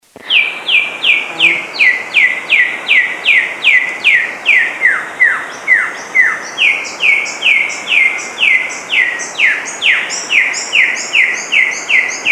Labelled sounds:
Olive Tanager (Chlorothraupis frenata)
- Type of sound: call, song
- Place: Sucumbíos: Chandiquia, Sinangué, Lumbaqui, Gonzalo Pizarro, Ecuador
- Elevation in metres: 925
- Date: 1993-09-18